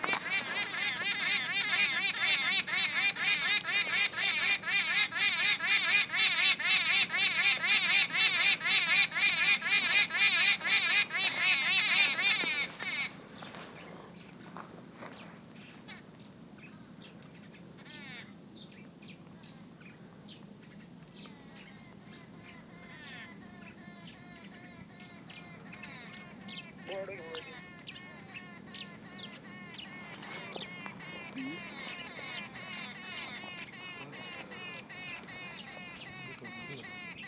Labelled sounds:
Large Grey Babbler (Argya malcolmi)
- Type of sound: call
- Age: adult
- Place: Tal Chapar, Rajasthan, India
- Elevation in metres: 300
- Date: 2023-01-17 11:00